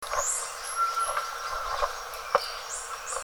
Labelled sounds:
Great Tinamou (Tinamus major)
- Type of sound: song
- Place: Purus River, Boca do Acre, State of Amazonas, Brazil
- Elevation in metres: 150
- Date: 2017-07-21 07:00
- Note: FCF02299 - Fonoteca Casa da Floresta